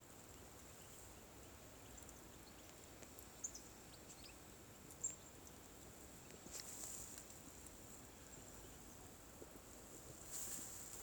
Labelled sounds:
European Goldfinch (Carduelis carduelis)
- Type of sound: call, flight call
- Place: Katowice Voivodeship (near Katowice), Katowice, Województwo Śląskie, Poland
- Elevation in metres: 280
- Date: 2023-12-07 13:35
- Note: Winter conditions, flock flying above